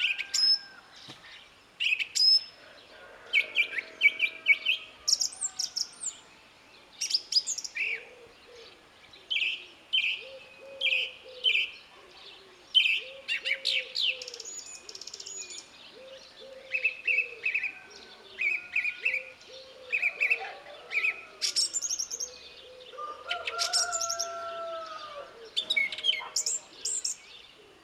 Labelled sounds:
Song Thrush (Turdus philomelos)
- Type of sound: song